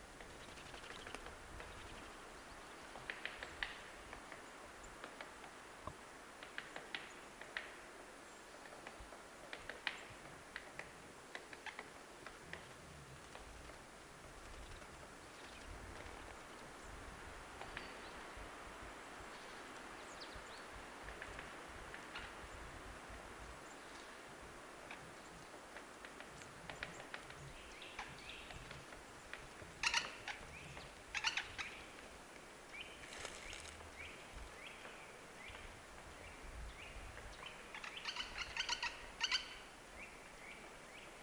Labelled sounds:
Middle Spotted Woodpecker (Dendrocoptes medius)
- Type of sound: flight call